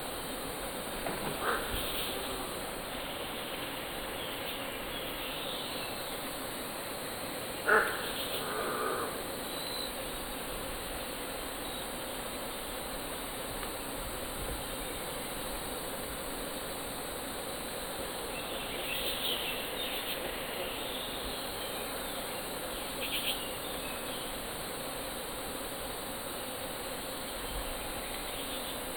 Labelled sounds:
Palm-nut Vulture (Gypohierax angolensis)
- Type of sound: song
- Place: Pemba North, Ngezi Forest edge, Tanzania
- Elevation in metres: 35
- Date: 2021-01-14 06:19